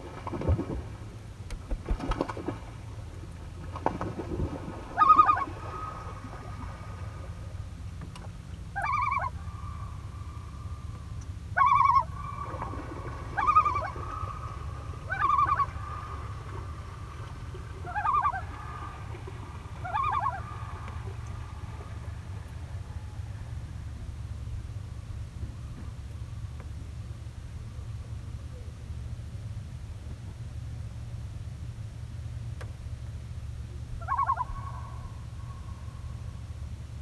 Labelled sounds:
Common Loon (Gavia immer)
- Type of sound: call